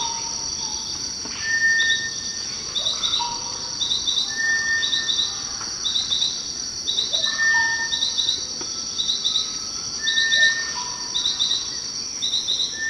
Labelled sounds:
Cinereous Tinamou (Crypturellus cinereus)
- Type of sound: song